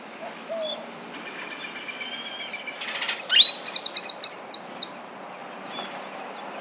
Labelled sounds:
Great-tailed Grackle (Quiscalus mexicanus)
- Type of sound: song
- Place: Butcher Jones Rec Site, Lake Saguaro, Maricopa County, Arizona, United States
- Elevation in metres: 460
- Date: 2015-04-28 10:40
- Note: Mesquite Bosque/picnic area. Displaying to a female. High pass filter ran and amplified. Same individual as XC284043 and XC284045